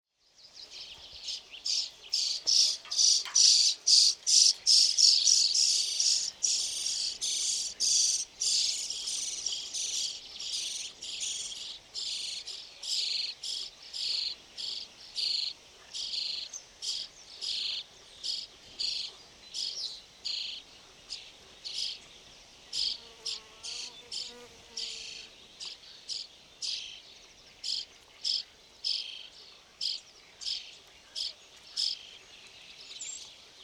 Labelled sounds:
Common Starling (Sturnus vulgaris)
- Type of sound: begging call
- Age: nestling
- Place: Svalovychi, Lyubeshivs'kyi district, Volyn Oblast, Ukraine
- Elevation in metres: 140
- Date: 2023-05-17 11:15
- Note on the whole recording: At nest, inside a tree. High-pass filtered. sd702 + pro mini parabolic (aom5024)